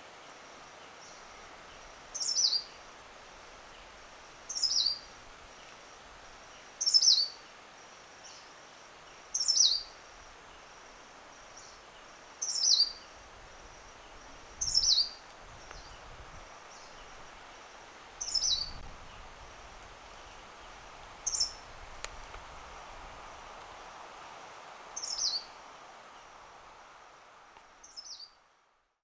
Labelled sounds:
Davison's Leaf Warbler (Phylloscopus intensior)